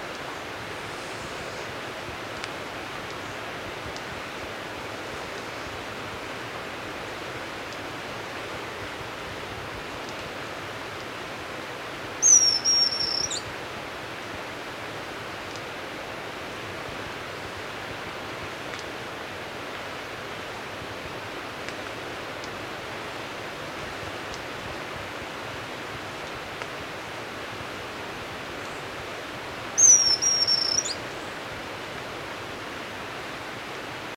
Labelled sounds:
Rufous-headed Pygmy Tyrant (Pseudotriccus ruficeps)
- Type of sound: call